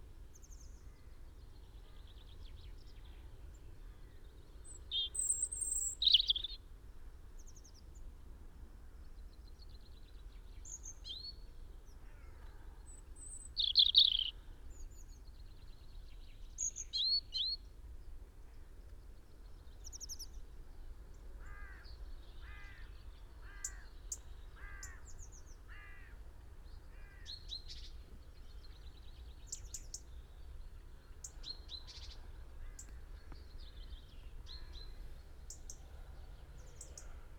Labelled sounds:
European Robin (Erithacus rubecula)
- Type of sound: song